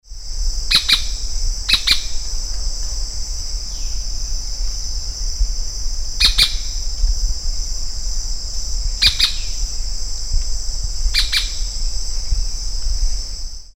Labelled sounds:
Rusty-belted Tapaculo (Liosceles thoracicus)
- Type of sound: alarm call
- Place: Pantiacolla Lodge, Manu, Madre de Dios, Peru
- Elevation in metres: 450
- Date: 2008-04-23 13:45
- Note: After playback and visual contact with recordist